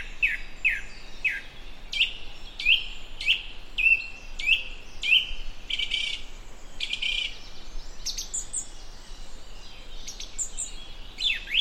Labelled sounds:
Song Thrush (Turdus philomelos)
- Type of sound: song